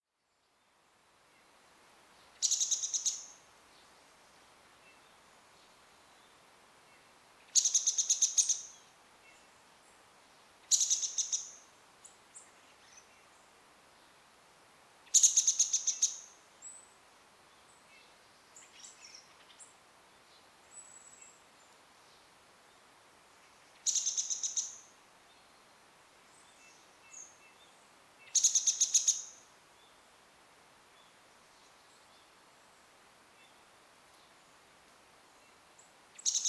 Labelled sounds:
Song Thrush (Turdus philomelos)
- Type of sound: alarm call
- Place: Valmaotsa, Tartu, Tartu maakond, Estonia
- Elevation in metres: 50
- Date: 2020-07-18 07:00
- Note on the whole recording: HPF applied